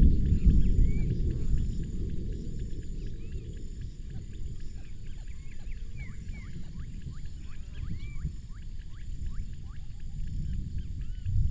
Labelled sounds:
Black-capped Donacobius (Donacobius atricapilla)